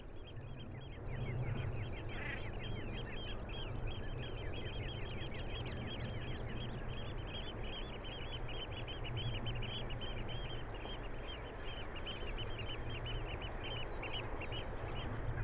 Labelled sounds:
Common Shelduck (Tadorna tadorna)
- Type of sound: call
- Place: Skokholm Island, Pembrokeshire, Wales, United Kingdom
- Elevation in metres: 30
- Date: 2016-05-18 06:06
- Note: Shelduck calls ... not filtered ... parabolic ... background noise